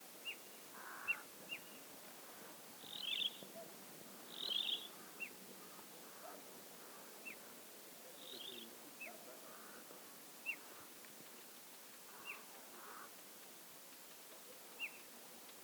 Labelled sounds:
Desert Lark (Ammomanes deserti)
- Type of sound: call, song
- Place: Sijilmassa, Errachidia Province, Meknès-Tafilalet, Morocco
- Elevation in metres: 750
- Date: 2016-04-05 08:00